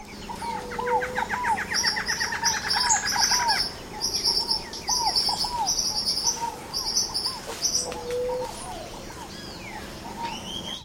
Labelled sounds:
Barred Antshrike (Thamnophilus doliatus)
- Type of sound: song
- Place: Los Llanos, Apure, Venezuela
- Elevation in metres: 90
- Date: 2010-02-14 00:00